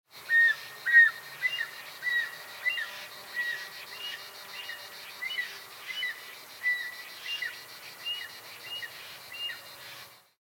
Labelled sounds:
Short-toed Snake Eagle (Circaetus gallicus)
- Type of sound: begging call, flight call
- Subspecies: gallicus
- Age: juvenile
- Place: Općina Starigrad, Zadarska županija, Croatia
- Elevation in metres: 900
- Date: 2021-08-20 10:00
- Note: with and without overtones